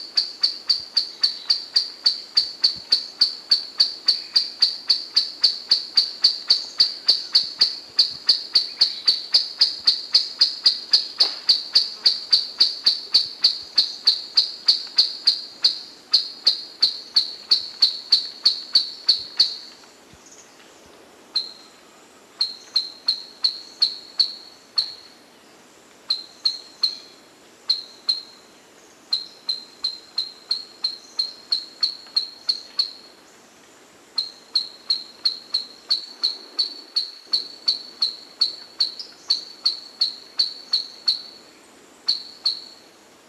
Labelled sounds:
Plain-winged Woodcreeper (Dendrocincla turdina)
- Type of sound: song